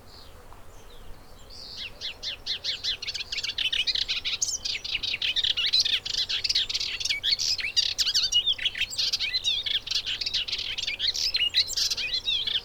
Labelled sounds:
Melodious Warbler (Hippolais polyglotta)
- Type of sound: song